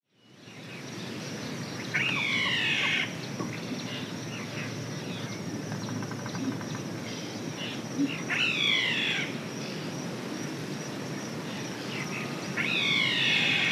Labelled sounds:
Black-headed Oriole (Oriolus larvatus)
- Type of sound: call
- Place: Manyeleti Game Reserve, South Africa
- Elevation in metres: 360
- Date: 2023-09-01 08:00